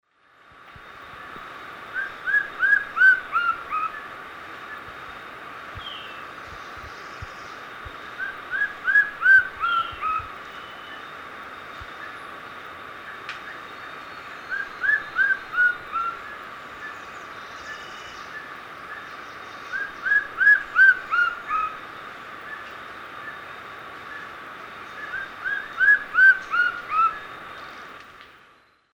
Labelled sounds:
White-streaked Antvireo (Dysithamnus leucostictus)
- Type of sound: call, song
- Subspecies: leucostictus
- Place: Napo: km 11.6 Narupa-Loreto road, Ecuador
- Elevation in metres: 1350
- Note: Moore et al. 2013: Bird Sounds of Ecuador DVD. 2-3 birds